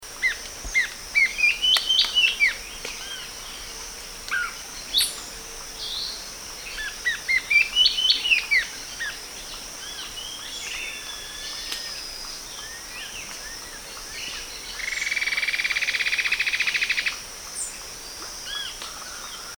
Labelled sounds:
Amazonian Streaked Antwren (Myrmotherula multostriata)
- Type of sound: call, song
- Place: San Ignacio, José Miguel de Velasco, Departamento de Santa Cruz, Bolivia
- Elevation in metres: 170
- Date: 2019-12-18 07:10